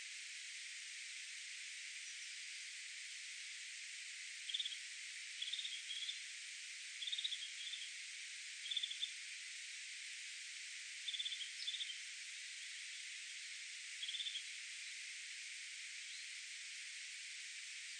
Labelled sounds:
European Crested Tit (Lophophanes cristatus)
- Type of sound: call